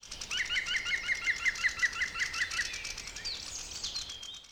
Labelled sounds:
European Green Woodpecker (Picus viridis)
- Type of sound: song
- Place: Yarner Wood, Dartmoor, Devon, United Kingdom
- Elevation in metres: 220
- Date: 2015-04-15 08:00